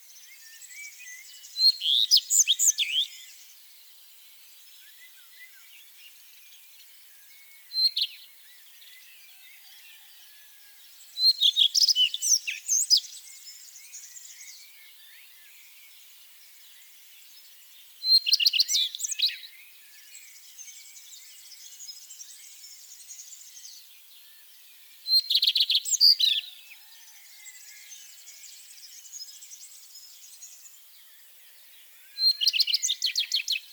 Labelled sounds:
Common Redstart (Phoenicurus phoenicurus)
- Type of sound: song